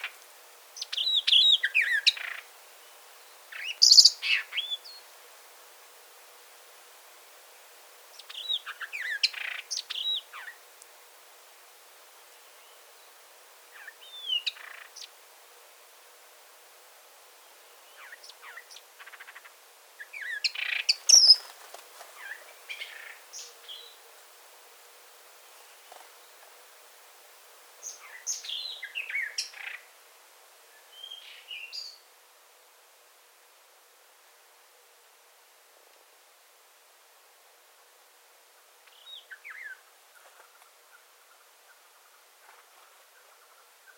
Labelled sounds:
Little Rock Thrush (Monticola rufocinereus)
- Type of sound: song